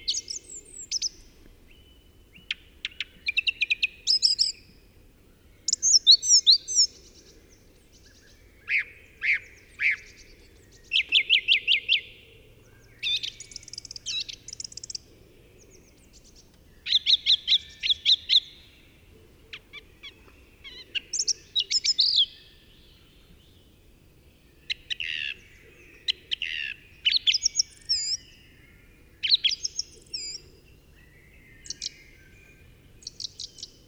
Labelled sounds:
Song Thrush (Turdus philomelos)
- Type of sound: song